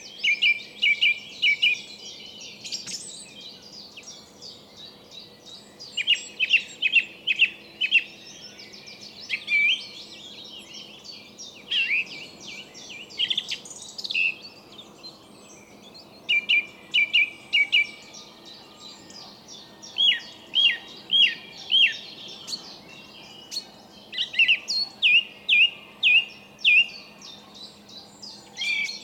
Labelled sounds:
Song Thrush (Turdus philomelos)
- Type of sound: song